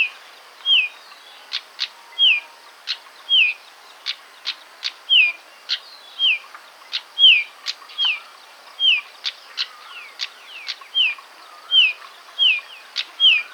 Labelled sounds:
Pied Bush Chat (Saxicola caprata)
- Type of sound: call